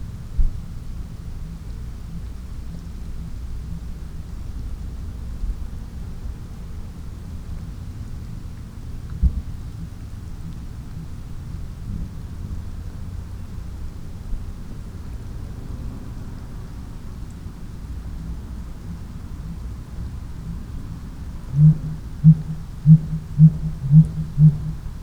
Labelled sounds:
Sooty Grouse (Dendragapus fuliginosus)
- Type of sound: song